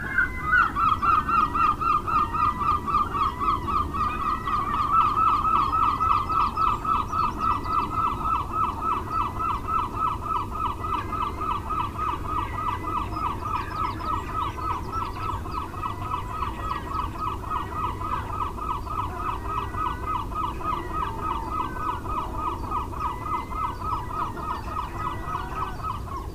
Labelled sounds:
European Herring Gull (Larus argentatus)
- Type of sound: call
- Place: 's-Gravenzande, Westland, Zuid-Holland, Netherlands
- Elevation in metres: 0
- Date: 2021-06-13 05:28